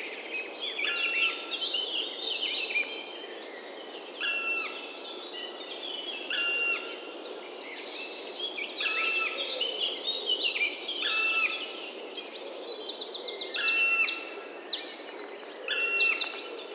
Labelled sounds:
Black Woodpecker (Dryocopus martius)
- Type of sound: call